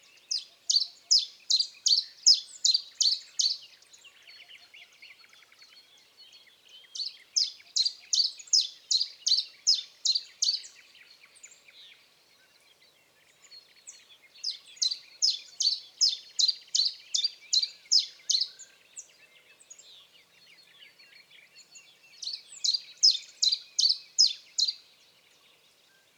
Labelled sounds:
Common Chiffchaff (Phylloscopus collybita)
- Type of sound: song